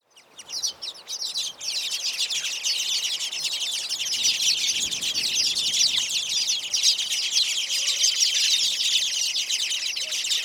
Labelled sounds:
Spanish Sparrow (Passer hispaniolensis)
- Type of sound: call
- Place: Sbikha, Kairouan, Tunisia
- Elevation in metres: 50
- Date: 2016-02-08 18:00
- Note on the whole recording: A group roosting in a bush and getting more and more quiet as the night comes. High-pass filtered (1000Hz, 6dB)